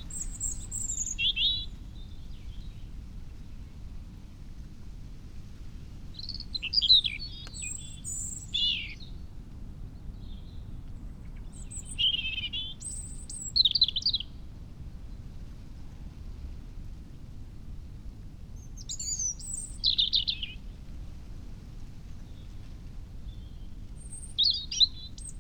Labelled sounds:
European Robin (Erithacus rubecula)
- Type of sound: song